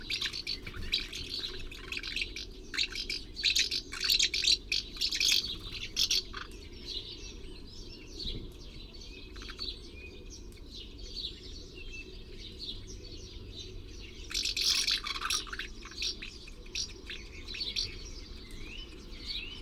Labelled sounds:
Common House Martin (Delichon urbicum)
- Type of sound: call
- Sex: male
- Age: juvenile
- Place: Ryedale District (near Helperthorpe), North Yorkshire, England, United Kingdom
- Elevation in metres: 80
- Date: 2007-07-29 19:53